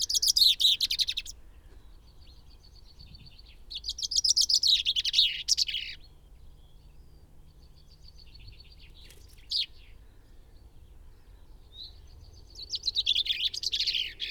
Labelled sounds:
Common Chaffinch (Fringilla coelebs)
- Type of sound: call, song
- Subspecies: coelebs
- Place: Ryedale District (near West Heslerton), North Yorkshire, England, United Kingdom
- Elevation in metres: 160
- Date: 2018-03-07 06:39
- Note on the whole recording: Chaffinch song ... call ... not filtered ... parabolic ... background noise